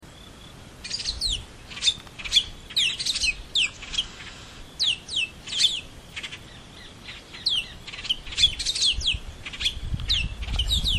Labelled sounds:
Brown-and-yellow Marshbird (Pseudoleistes virescens)
- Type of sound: call
- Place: Banhado do Maçarico, Rio Grande, Rio Grande do Sul, Brazil
- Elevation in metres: 6
- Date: 2012-08-10 10:00
- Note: Group in sawgrass wetland